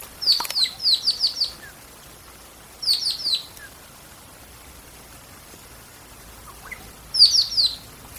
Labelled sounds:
Mocking Cliff Chat (Thamnolaea cinnamomeiventris)
- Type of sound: call
- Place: Kenya Lake Nakuru National Park, Kenya
- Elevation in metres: 1800
- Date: 2010-09-04 13:00